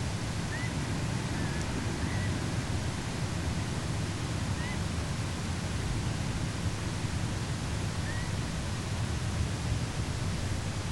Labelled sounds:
Eurasian Whimbrel (Numenius phaeopus)
- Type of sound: nocturnal flight call